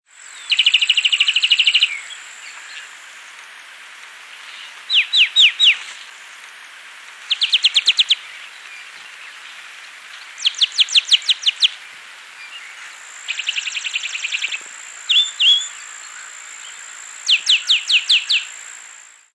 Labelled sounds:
Unicolored Blackbird (Agelasticus cyanopus)
- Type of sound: song
- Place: Argentina Vuelta de Obligado, Buenos Aires, Argentina
- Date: 2004-10-03